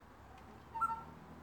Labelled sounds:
Black-headed Oriole (Oriolus larvatus)
- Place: City of Johannesburg Metropolitan Municipality (near Roodepoort), City of Johannesburg Metropolitan Municipality, Gauteng, South Africa
- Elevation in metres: 1600
- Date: 2020-08-06 13:30
- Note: Sound recording not modified. Bird could not be seen but it was in the trees. Recording taken on a sunny day, around midday